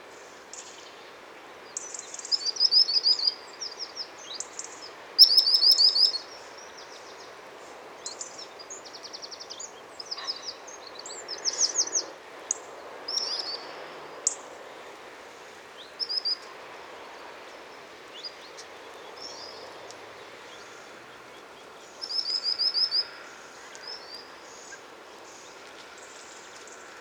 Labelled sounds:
Common Sandpiper (Actitis hypoleucos)
- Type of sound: flight call